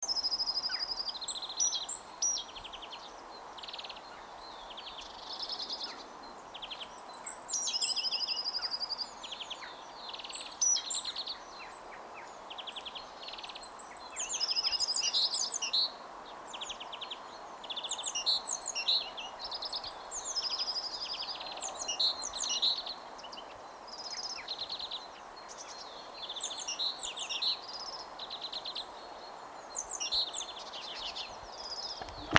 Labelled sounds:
Great Tit (Parus major)
- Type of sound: call
- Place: Kuortti, Pertunmaa, Southern Savonia, Finland
- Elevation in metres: 120
- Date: 2015-02-07 10:54